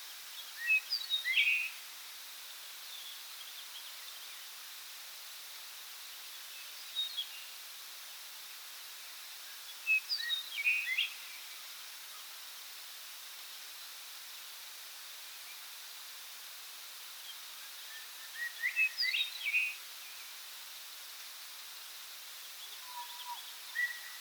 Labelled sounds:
Northern Bobwhite (Colinus virginianus)
- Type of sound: song